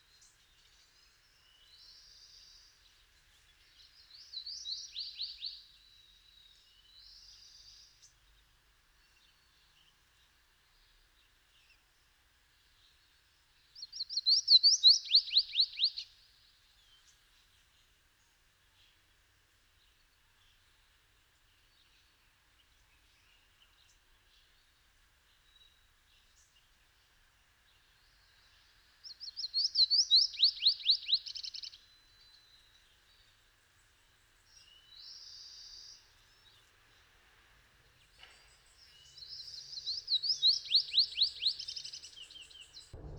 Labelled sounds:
Cinnamon-rumped Seedeater (Sporophila torqueola)
- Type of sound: song